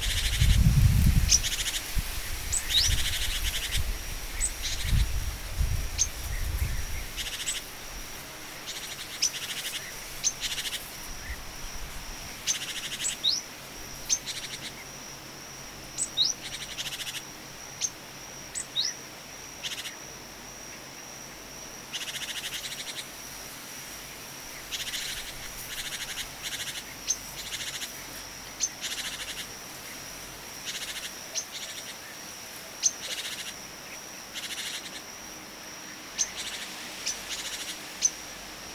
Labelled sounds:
Great Tit (Parus major)
- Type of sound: song